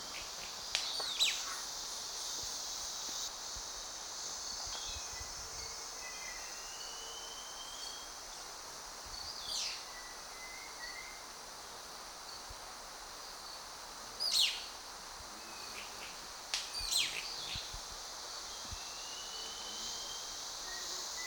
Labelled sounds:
Orange-collared Manakin (Manacus aurantiacus)
- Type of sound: call
- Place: Flores, Panama
- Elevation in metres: 300
- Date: 2012-07-14